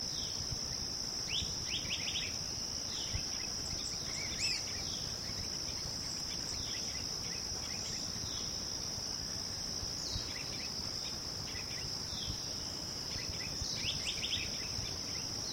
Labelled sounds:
Sooty-headed Tyrannulet (Phyllomyias griseiceps)
- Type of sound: song
- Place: 2 km S La Azulita, Merida, Venezuela
- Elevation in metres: 1300
- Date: 1985-02-19